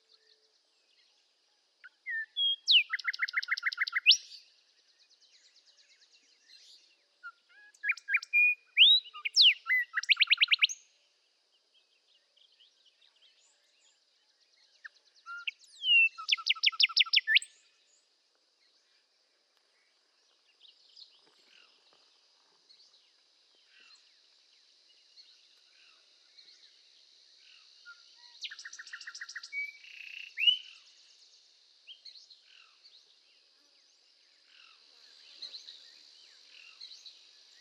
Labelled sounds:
Sinaloa Wren (Thryophilus sinaloa)
- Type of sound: song